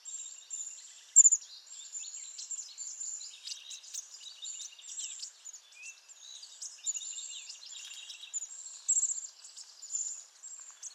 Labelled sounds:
American Bushtit (Psaltriparus minimus)
- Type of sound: call